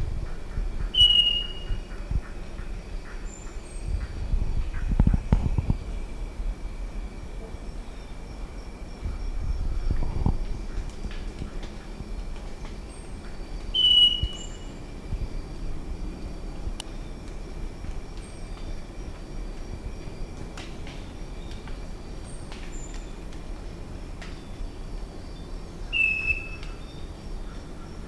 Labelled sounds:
Southern Nightingale-Wren (Microcerculus marginatus)
- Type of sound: song